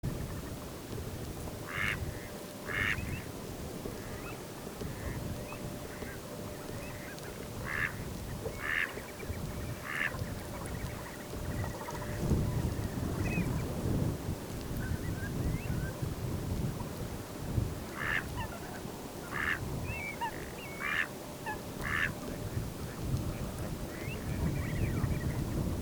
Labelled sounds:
Mallard (Anas platyrhynchos)
- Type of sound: call
- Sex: male
- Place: Sibirtsevo, Chernigovskiy rayon, Primorskiy kray, Russian Federation
- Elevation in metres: 70
- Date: 2015-04-24 07:30